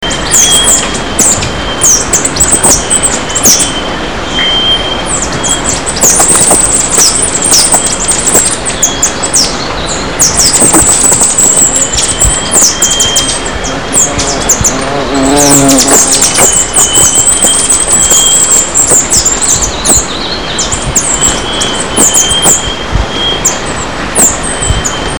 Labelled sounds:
Brassy-breasted Tanager (Tangara desmaresti)
- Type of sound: call
- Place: Serra dos Órgãos National Park - RJ, Brazil
- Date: 2007-11-03 10:40